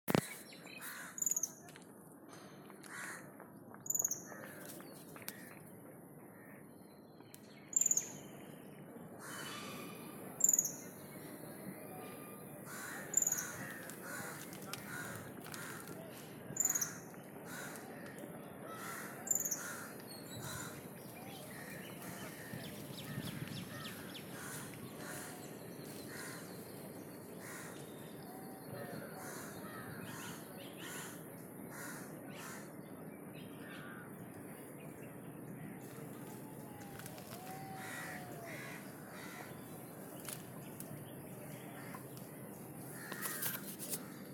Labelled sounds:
Pale-billed Flowerpecker (Dicaeum erythrorhynchos)
- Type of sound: meters from recorder. The recording was done from the roof of a three storey building
- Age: adult
- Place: Kalapet, Villupuram, Puducherry, India
- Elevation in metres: 6
- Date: 2018-03-17 17:22
- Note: The bird was calling for a long time, sitting on the top bare tree branches